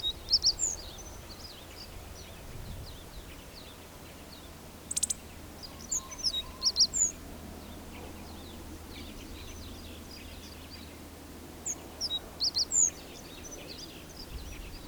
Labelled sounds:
Meadow Bunting (Emberiza cioides)